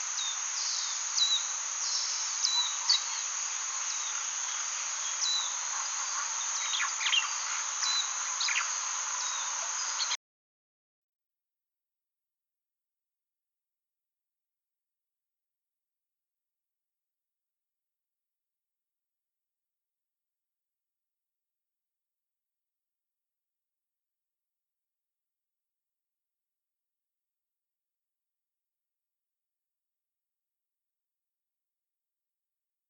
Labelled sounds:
Common Myna (Acridotheres tristis)
- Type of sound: call